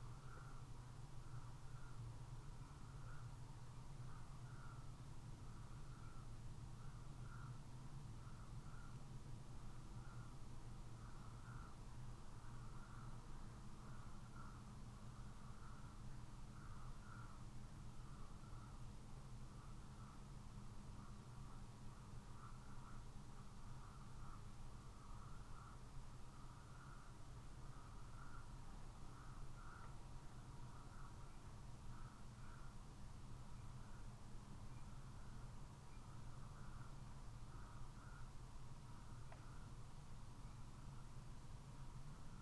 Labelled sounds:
Tawny Owl (Strix aluco)
- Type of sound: call